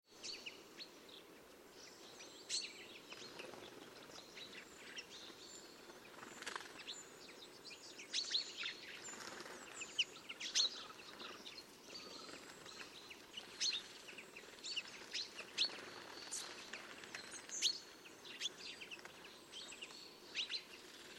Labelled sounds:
Common Chaffinch (Fringilla coelebs)
- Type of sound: call
- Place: Speleby, Örlen, Tibro Västergötland, Sweden
- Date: 2009-08-23